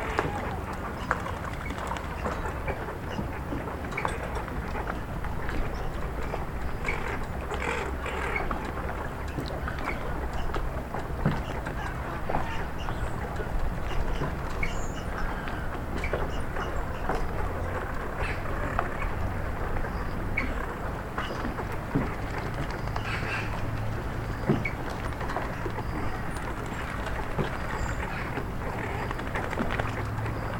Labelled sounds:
Tufted Duck (Aythya fuligula)
- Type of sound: call